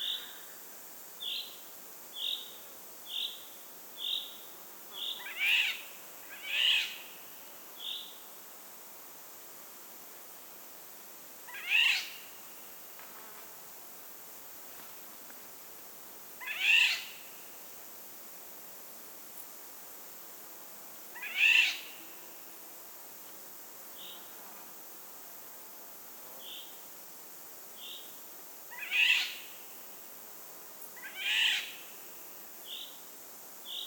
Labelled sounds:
Eurasian Golden Oriole (Oriolus oriolus)